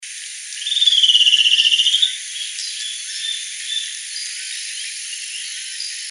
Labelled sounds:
Cinereous Becard (Pachyramphus rufus)
- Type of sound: song
- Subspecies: rufus
- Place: Lago do Aracapuri, west of Manaus, AM, Brazil
- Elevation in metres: 20
- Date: 2006-01-28 08:30